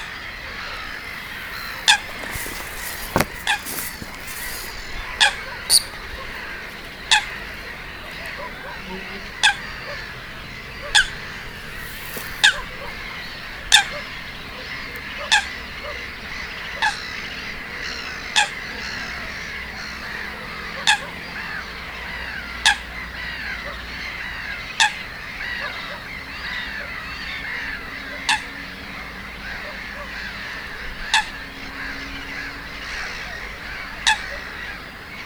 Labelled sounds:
Eurasian Coot (Fulica atra)